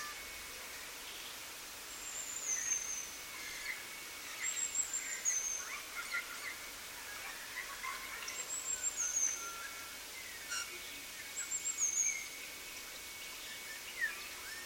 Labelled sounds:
Eurasian Blue Tit (Cyanistes caeruleus)
- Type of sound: song, subsong
- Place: Hansmyra, Norway
- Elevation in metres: 90
- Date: 2014-03-02 11:30